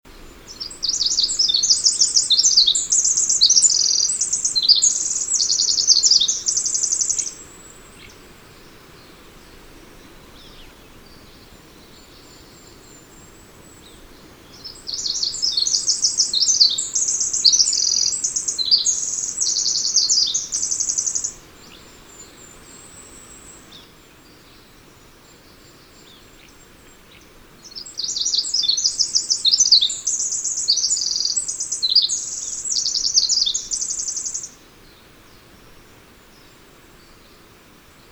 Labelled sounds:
Pacific Wren (Troglodytes pacificus)
- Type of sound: song
- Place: Howard Creek Meadow, Sierra County, California, United States
- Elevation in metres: 2100
- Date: 2014-06-07 10:02